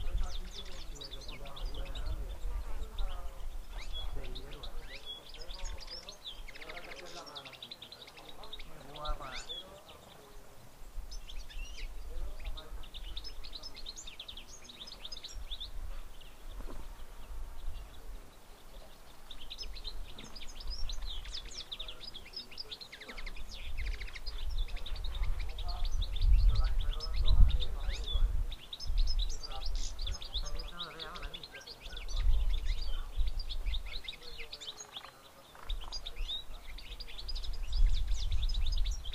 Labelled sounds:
European Goldfinch (Carduelis carduelis)